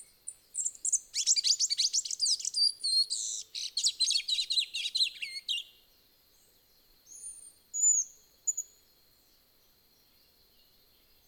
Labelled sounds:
Yellow-legged Thrush (Turdus flavipes)
- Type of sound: song